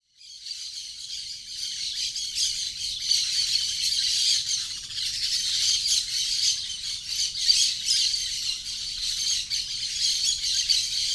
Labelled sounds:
Yellow-chevroned Parakeet (Brotogeris chiriri)
- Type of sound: song
- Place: Brasília, Distrito Federal, Brazil
- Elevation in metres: 1200
- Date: 2024-01-17 08:15
- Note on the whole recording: Arquivo em estéreo - melhor se ouvido com fones. Gravado no quintal de casa - bioma cerrado, área urbana